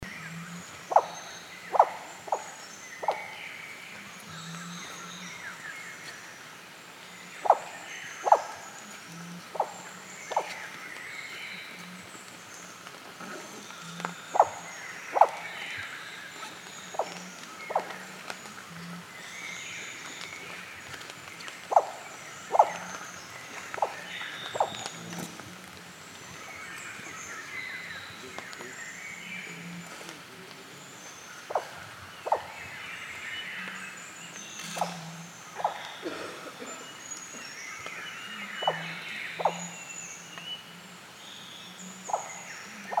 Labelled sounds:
Cinnabar Boobook (Ninox ios)
- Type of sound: song
- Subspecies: undescribed
- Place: Sulawesi; Lore Lindu NP, just before the Anaso turning, Indonesia
- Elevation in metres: 1700
- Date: 2014-08-12 05:41